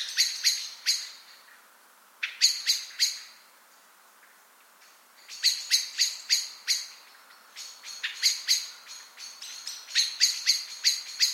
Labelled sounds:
Common Blackbird (Turdus merula)
- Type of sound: call